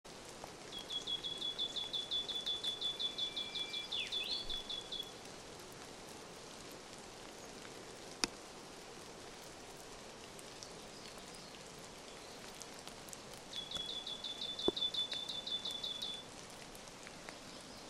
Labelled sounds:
Green-backed Tit (Parus monticolus)
- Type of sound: song
- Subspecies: yunnanensis
- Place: Wuyipeng Research Station, Wolong, Sichuan, China
- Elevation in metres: 2200
- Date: 2016-05-22 07:30
- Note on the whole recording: In heavy rain, c. 1/4 of way upslope between road and research station